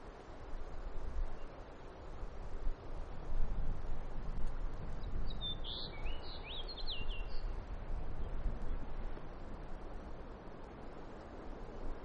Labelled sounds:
Red Fox Sparrow (Passerella iliaca)
- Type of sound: song
- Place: Narvak Lake North, Alaska, United States
- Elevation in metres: 186
- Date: 2014-06-12
- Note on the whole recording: On a steep, rocky slope about 2.4 kilometers south of the apex of Narvak Lake. The site was located about 40 meters from the western shoreline. Viereck Class I.C.3.a Mixed Spruce - Paper Birch Woodland